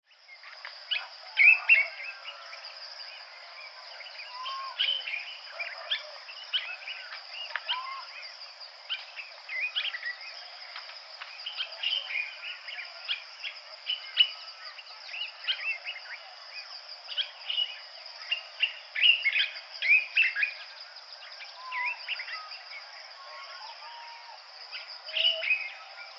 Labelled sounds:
Dark-capped Bulbul (Pycnonotus tricolor)
- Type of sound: call, song
- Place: Gwassi Hills (western foothills), Nyanza, Kenya
- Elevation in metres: 1150
- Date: 2015-10-31 09:40
- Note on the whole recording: Previously misidentified as Kretschmer's Longbill